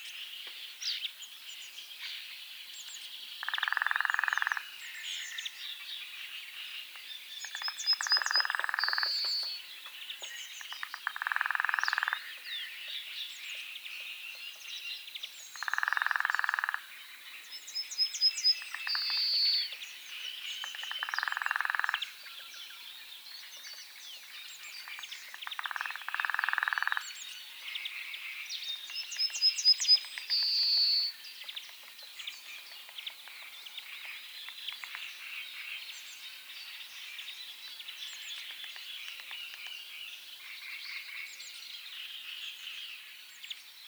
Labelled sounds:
Lesser Spotted Woodpecker (Dryobates minor)
- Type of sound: drumming